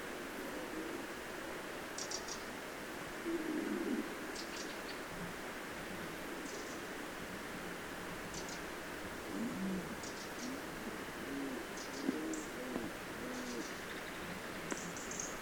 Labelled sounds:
Ring Ouzel (Turdus torquatus)
- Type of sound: call